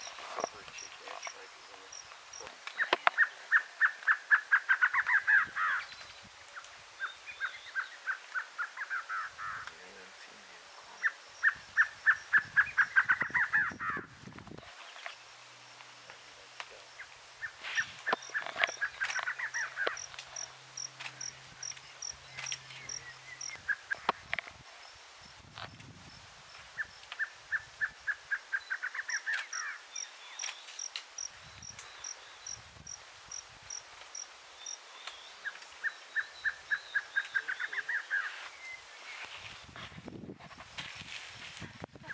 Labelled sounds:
Silvery-cheeked Antshrike (Sakesphorus cristatus)
- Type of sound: call
- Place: Chapada do Araripe. National Forest above Crato, Brazil
- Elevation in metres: 900
- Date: 2022-03-18 08:30